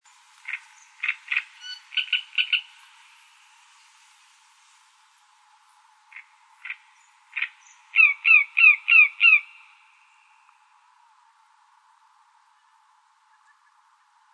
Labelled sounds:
Great Reed Warbler (Acrocephalus arundinaceus)
- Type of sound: song
- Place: West-Terschelling, Terschelling, Friesland, Netherlands
- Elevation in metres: 0
- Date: 2017-06-11 3:00